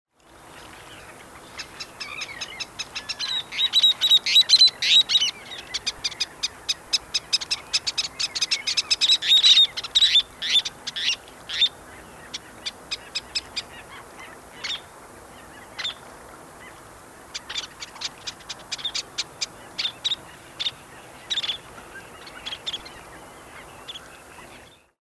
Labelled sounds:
Least Tern (Sternula antillarum)
- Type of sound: flight call
- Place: J Street Marina, Chula Vista, San Diego Co, California, United States
- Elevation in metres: 0
- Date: 2020-05-26 06:47
- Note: three high in flight